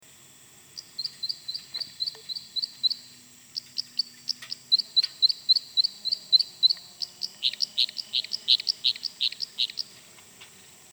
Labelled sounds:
Red Crossbill (Loxia curvirostra)
- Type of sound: song
- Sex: male
- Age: adult
- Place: Lancy Brook Wetlands Brookline / Mason, Hillsborough County, New Hampshire, United States
- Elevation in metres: 110
- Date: 2020-08-04 14:30